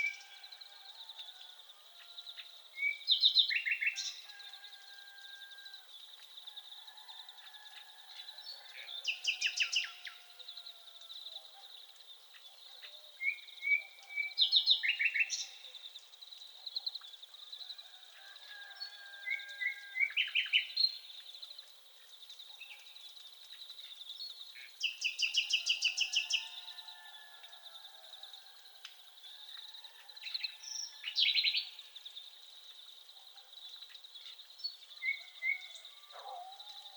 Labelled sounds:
Common Nightingale (Luscinia megarhynchos)
- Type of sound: song